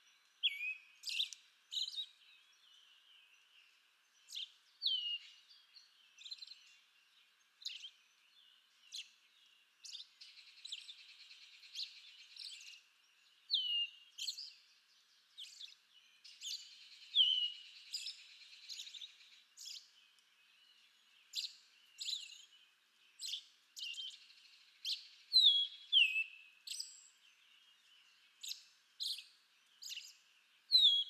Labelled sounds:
American Robin (Turdus migratorius)
- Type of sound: song